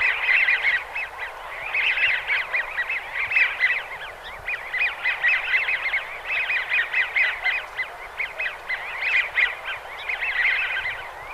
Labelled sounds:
American Wigeon (Mareca americana)
- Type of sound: call